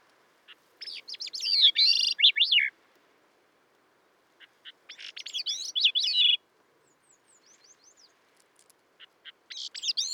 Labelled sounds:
Grey-cheeked Thrush (Catharus minimus)
- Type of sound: song